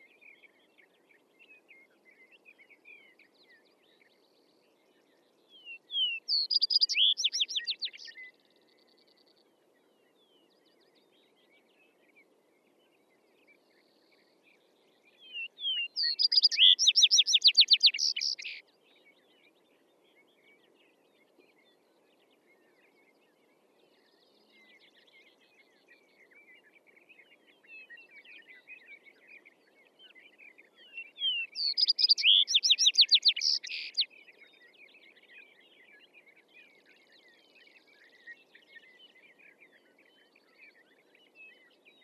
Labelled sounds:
Vesper Sparrow (Pooecetes gramineus)
- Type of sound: song